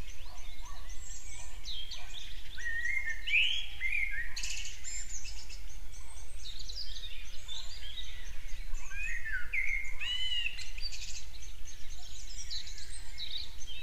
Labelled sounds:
Common Blackbird (Turdus merula)
- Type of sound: song